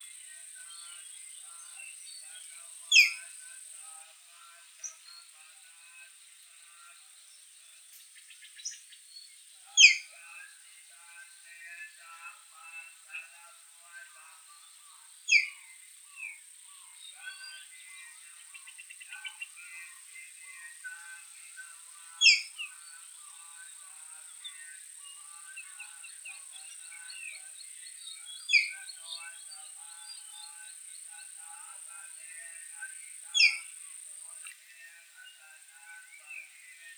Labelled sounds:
Alexandrine Parakeet (Psittacula eupatria)
- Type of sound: call
- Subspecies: siamensis
- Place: Wat Chalo, Bang Kruai District, Nonthaburi, Thailand
- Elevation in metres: 0
- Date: 2024-02-22 16:18